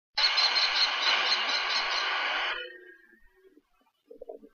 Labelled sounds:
American Kestrel (Falco sparverius)
- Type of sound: flight call
- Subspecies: peruvianus
- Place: Lima, Santiago de Surco, Peru
- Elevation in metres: 160
- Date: 2018-12-03 18:00